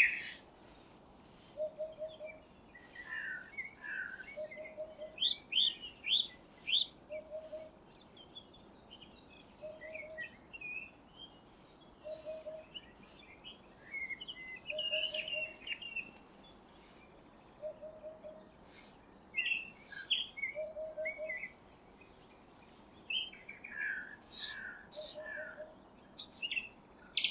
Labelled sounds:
Eurasian Hoopoe (Upupa epops)
- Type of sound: song